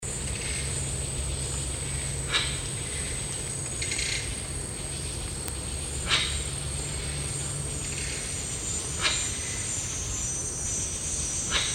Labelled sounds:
Grey-winged Trumpeter (Psophia crepitans)
- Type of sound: call
- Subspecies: napensis
- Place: Orellana: 'Maxus' road km 37 (27 km SSE Pompeya), Ecuador
- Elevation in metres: 250
- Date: 1994-07-14 13:10